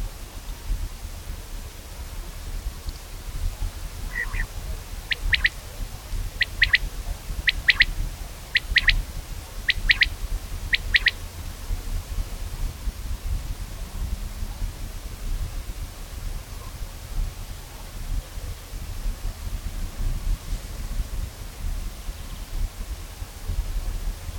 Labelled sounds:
Common Quail (Coturnix coturnix)